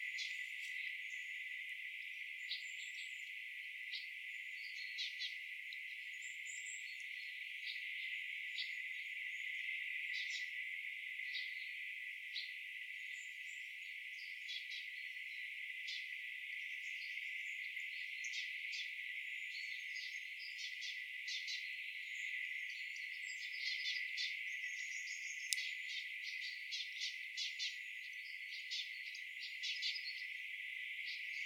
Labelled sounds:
Eurasian Tree Sparrow (Passer montanus)
- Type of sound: song
- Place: Bobingen / Schwettinger -in Bayern, Germany
- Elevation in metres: 516
- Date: 2018-10-16